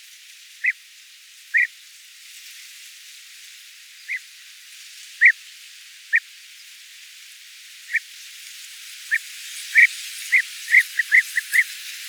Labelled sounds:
European Bee-eater (Merops apiaster)
- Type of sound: flight call
- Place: Braccagni, Grosseto, Italy
- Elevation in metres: 10
- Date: 2013-05-26 06:30